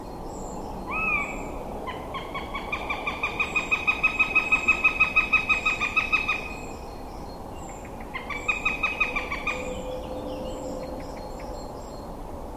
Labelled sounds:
Northern Goshawk (Accipiter gentilis)
- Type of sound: call
- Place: Île de Ré, France
- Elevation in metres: 0
- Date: 2014-04-25 10:30